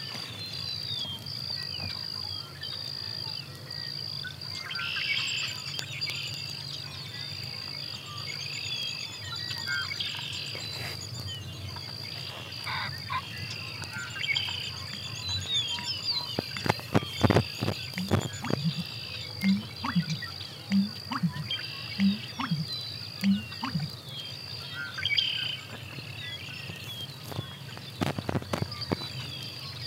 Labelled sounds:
American Bittern (Botaurus lentiginosus)
- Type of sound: song